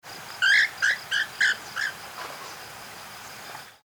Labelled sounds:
Western Swamphen (Porphyrio porphyrio)
- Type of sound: call
- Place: PO de Arrocampo, Saucedilla, Extremadura, Spain
- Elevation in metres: 260
- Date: 2017-05-02 15:00
- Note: Flushed from edge of reedbed